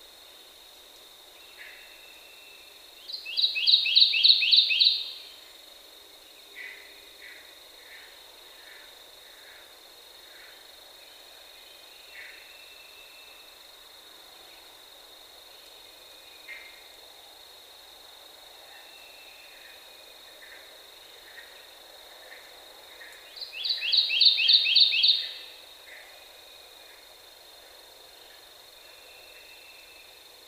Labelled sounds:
Kentucky Warbler (Geothlypis formosa)
- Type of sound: song